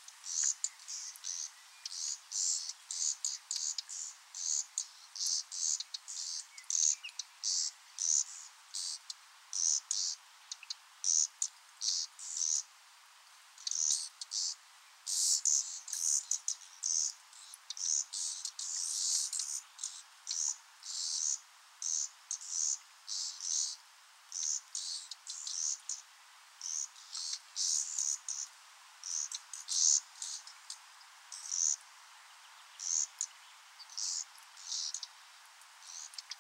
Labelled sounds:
Whinchat (Saxicola rubetra)